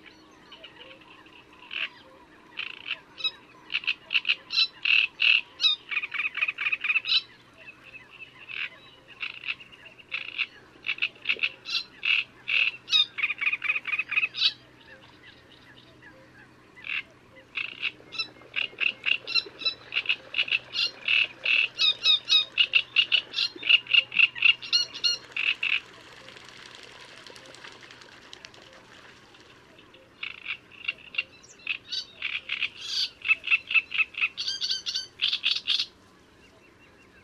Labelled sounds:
Great Reed Warbler (Acrocephalus arundinaceus)
- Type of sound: song